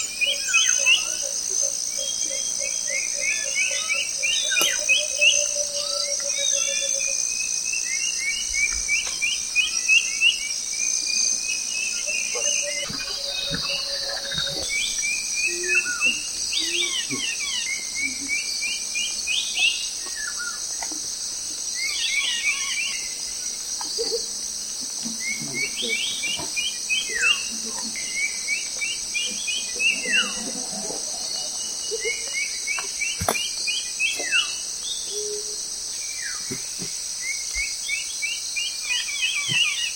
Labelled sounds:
Philippine Drongo-Cuckoo (Surniculus velutinus)
- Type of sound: song